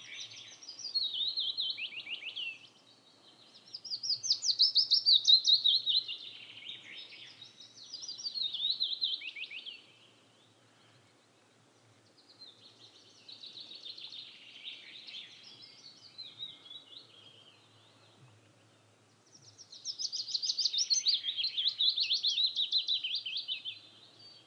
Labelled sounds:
Willow Warbler (Phylloscopus trochilus)
- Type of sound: song